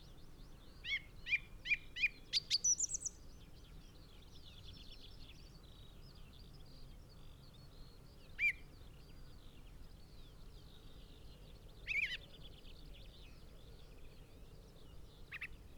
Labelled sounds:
Song Thrush (Turdus philomelos)
- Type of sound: song